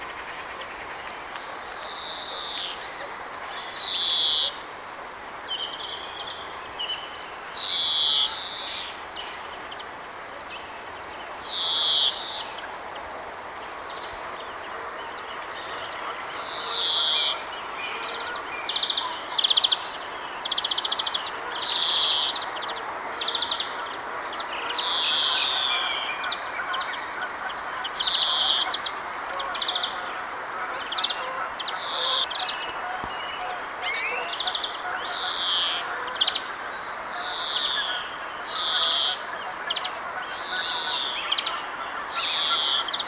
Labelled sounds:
European Greenfinch (Chloris chloris)
- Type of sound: call